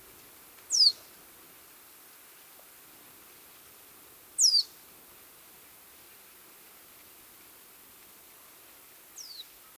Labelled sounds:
Common Reed Bunting (Emberiza schoeniclus)
- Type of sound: flight call
- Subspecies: schoeniclus
- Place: Mähring, Bayern, Germany
- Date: 2013-10-16